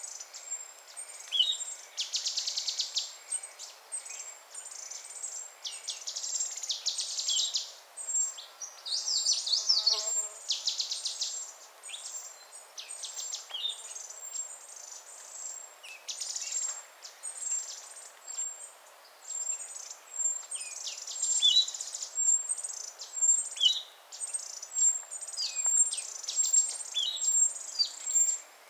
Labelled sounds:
Blue-winged Minla (Actinodura cyanouroptera)
- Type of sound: call